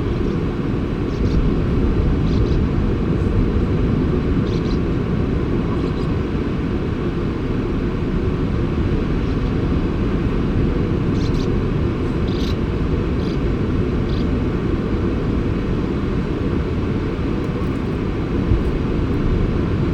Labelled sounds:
Sand Martin (Riparia riparia)